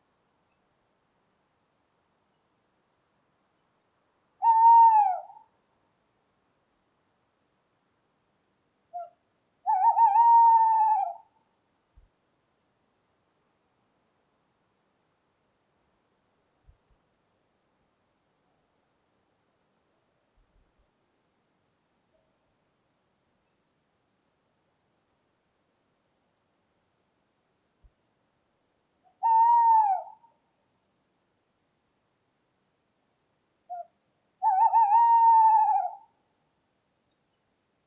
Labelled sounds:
Tawny Owl (Strix aluco)